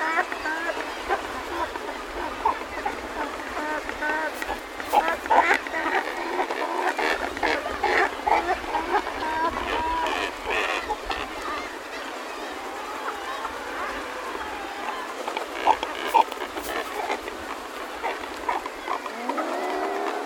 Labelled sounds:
European Shag (Gulosus aristotelis)
- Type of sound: call